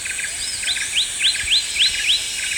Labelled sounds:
Lesser Cuckooshrike (Lalage fimbriata)
- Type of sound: song
- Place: Jalan Badas, Belait, Brunei
- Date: 2021-05-24 17:56